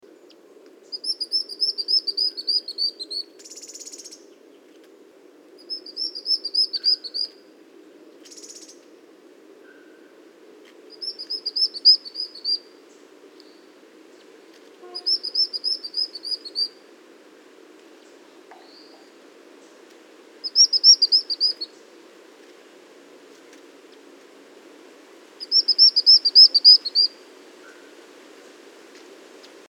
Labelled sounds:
White-bibbed Antbird (Myrmoderus loricatus)
- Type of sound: song
- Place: Road just before entrance Itatiaia NP, Brazil
- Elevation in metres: 700
- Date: 2010-08-31 09:07
- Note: Marvellous bird at a few meters away